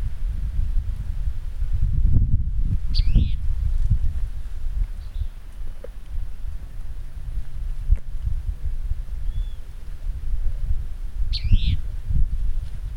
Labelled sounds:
Lesser Elaenia (Elaenia chiriquensis)
- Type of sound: song